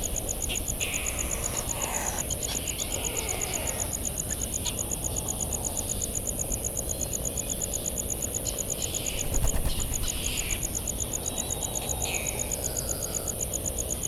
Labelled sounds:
Bonin Petrel (Pterodroma hypoleuca)